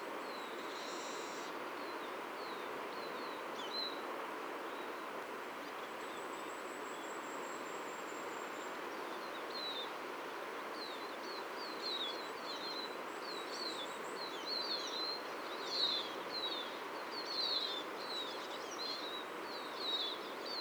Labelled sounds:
Eurasian Siskin (Spinus spinus)